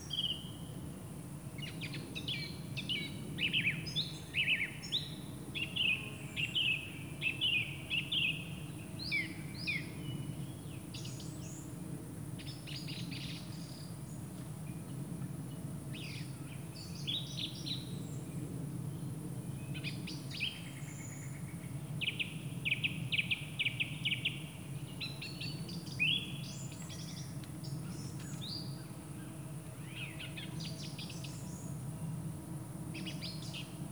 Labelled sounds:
Song Thrush (Turdus philomelos)